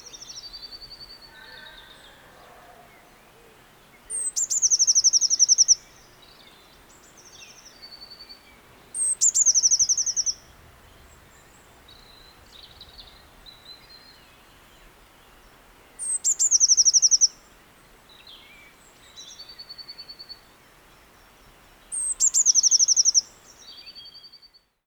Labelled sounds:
Eurasian Blue Tit (Cyanistes caeruleus)
- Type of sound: song